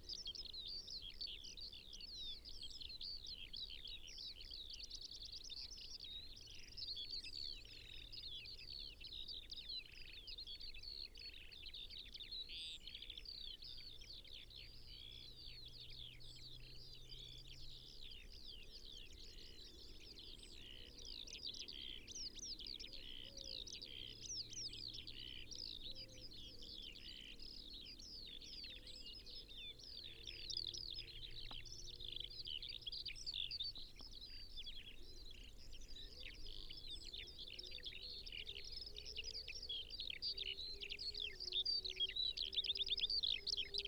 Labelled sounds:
Eurasian Skylark (Alauda arvensis)
- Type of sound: song